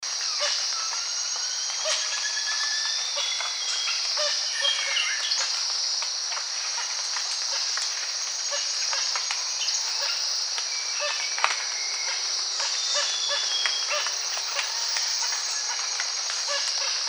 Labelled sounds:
Samar Hornbill (Penelopides samarensis)
- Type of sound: call
- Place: Trail to plateau, Samar National Park HQ, Eastern Visayas, Philippines
- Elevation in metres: 260
- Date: 2020-02-23 08:51